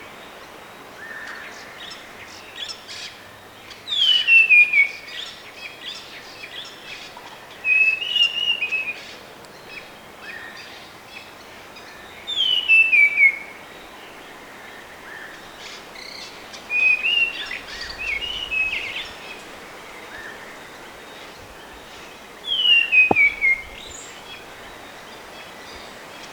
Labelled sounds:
Spotted Ground Thrush (Geokichla guttata)
- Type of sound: song